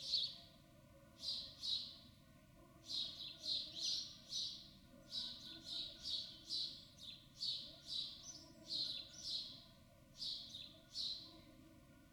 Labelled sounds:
House Sparrow (Passer domesticus)